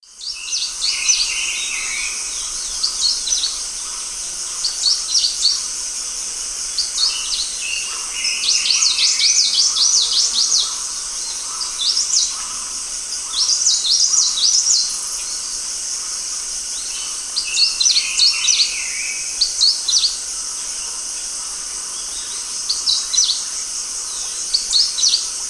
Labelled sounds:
Claudia's Leaf Warbler (Phylloscopus claudiae)
- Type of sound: song
- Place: Umphang Trail, Chong Yen, Mae Wong NP, Thailand
- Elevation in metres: 1230
- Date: 2014-03-19 09:30
- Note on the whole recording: These are hard to identify. Originally uploaded as Blythe's Leaf-warbler but based on current knowledge of Thai distribution, more likely Claudia's